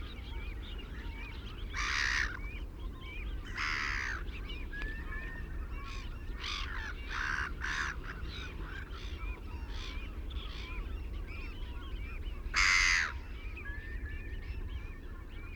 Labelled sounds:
Black-headed Gull (Chroicocephalus ridibundus)
- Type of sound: call